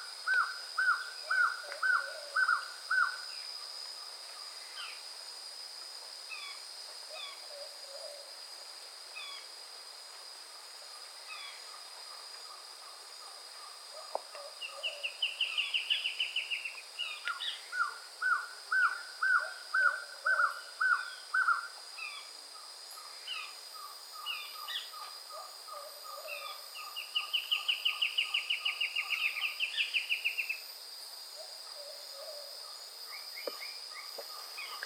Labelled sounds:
Moustached Antwren (Myrmotherula ignota)
- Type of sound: song